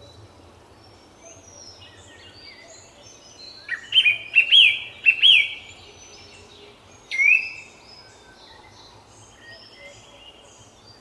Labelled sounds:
Song Thrush (Turdus philomelos)
- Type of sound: song